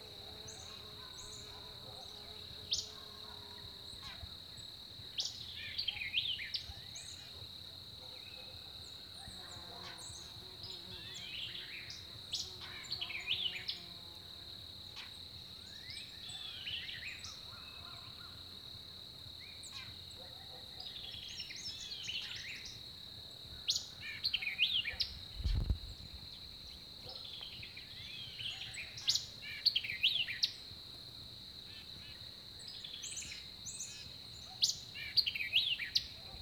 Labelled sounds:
White-eyed Vireo (Vireo griseus)
- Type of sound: call